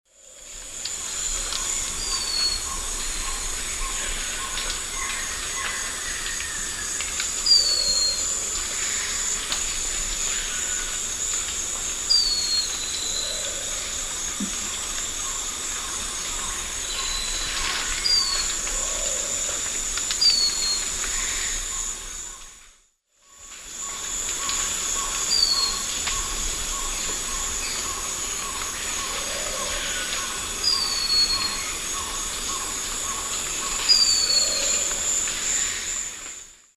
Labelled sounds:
White-chested Puffbird (Malacoptila fusca)
- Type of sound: call, song, song or call
- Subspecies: fusca
- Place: Sucumbíos: 'Sacha Lodge', n bank Río Napo, Ecuador
- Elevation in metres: 220